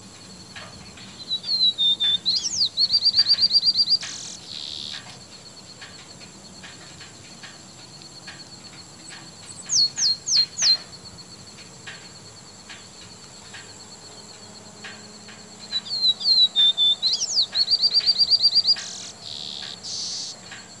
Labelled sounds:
Morelet's Seedeater (Sporophila morelleti)
- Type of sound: song
- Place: Tampico area, Vera Cruz 0 -, Mexico
- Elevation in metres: 50
- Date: 2000-06-08 12:00